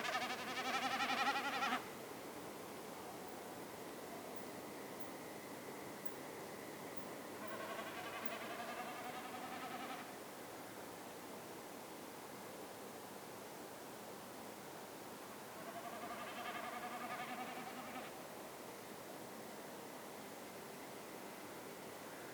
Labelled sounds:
Common Snipe (Gallinago gallinago)